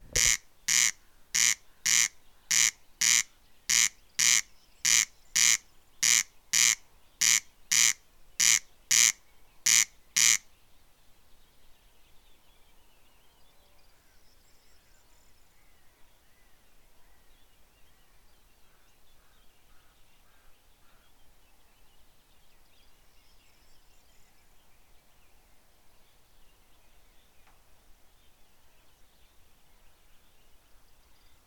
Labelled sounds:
Corn Crake (Crex crex)
- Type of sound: song
- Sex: male
- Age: adult
- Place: Rosswiesen, Aigen im Ennstal, Steiermark, Austria
- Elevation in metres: 650
- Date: 2022-06-06 06:00